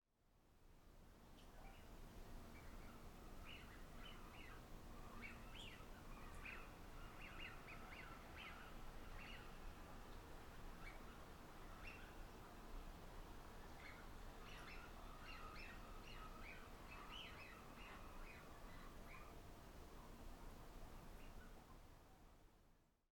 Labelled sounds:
Eurasian Wigeon (Mareca penelope)
- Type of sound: call, flight call
- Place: Avenhorn, Koggenland, Noord-Holland, Netherlands
- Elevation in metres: 0
- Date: 2023-01-03 02:30